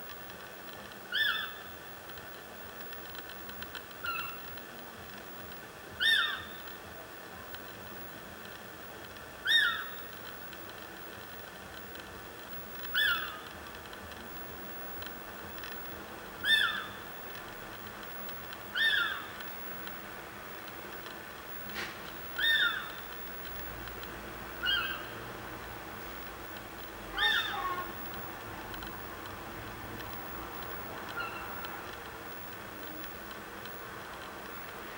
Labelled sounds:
Little Owl (Athene noctua)